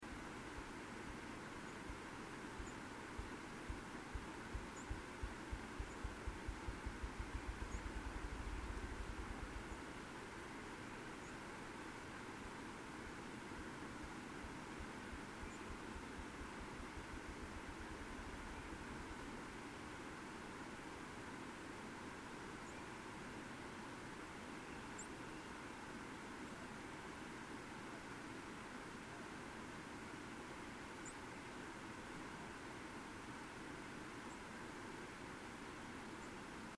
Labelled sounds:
Chipping Sparrow (Spizella passerina)
- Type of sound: drumming, flight call, nocturnal flight call
- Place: United States Caroline New York Nocturnal Flight Call Recording Station, United States
- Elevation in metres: 420
- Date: 2013-04-22 00:00
- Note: Nocturnal flight call recording station. Recording between midnight and 5 AM. This is a selection of 5 Chipping Sparrows. Several of the Chipping Sparrows call repeatedly as they fly over the microphone. Also a Ruffed Grouse can be heard drumming in the background